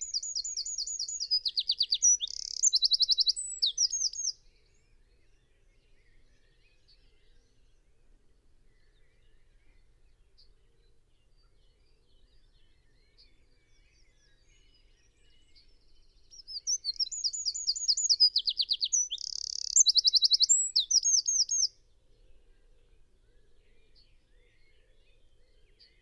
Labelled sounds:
Eurasian Wren (Troglodytes troglodytes)
- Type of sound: song